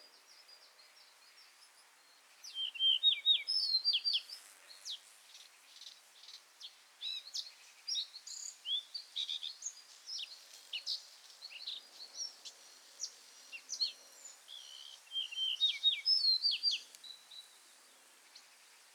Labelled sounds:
Bluethroat (Luscinia svecica)
- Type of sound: song